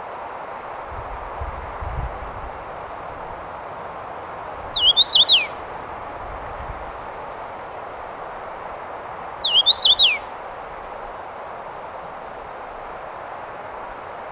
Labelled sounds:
Common Rosefinch (Carpodacus erythrinus)
- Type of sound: song